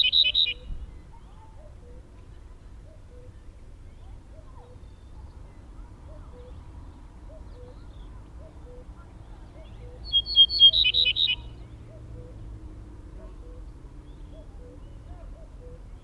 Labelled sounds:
Grey-necked Bunting (Emberiza buchanani)
- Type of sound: song